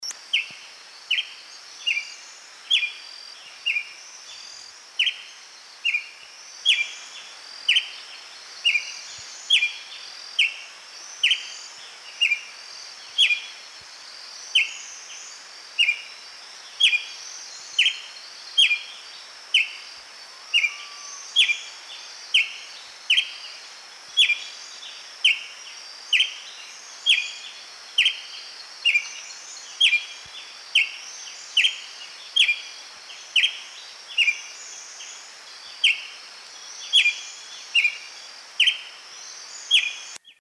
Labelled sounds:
Ruby-crowned Tanager (Tachyphonus coronatus)
- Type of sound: song
- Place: Ubatuba, SP. Corcovado, Brazil
- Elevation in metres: 20
- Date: 1994-12-10 07:00
- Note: secondary growth at edge of humid coastal forest